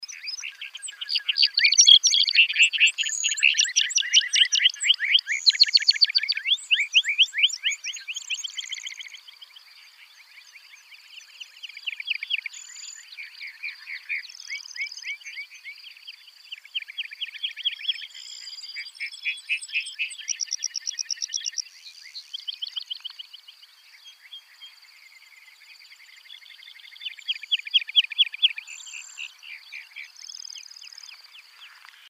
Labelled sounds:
Lark Bunting (Calamospiza melanocorys)
- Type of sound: flight song
- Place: Pawnee National Grassland, Colorado, United States
- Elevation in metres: 1500
- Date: 2014-06-04 06:28